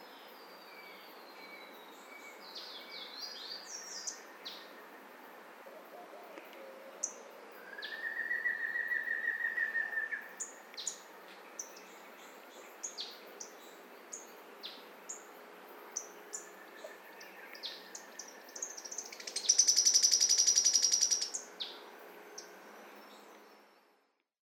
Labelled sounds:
Sharp-billed Treehunter (Heliobletus contaminatus)
- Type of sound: song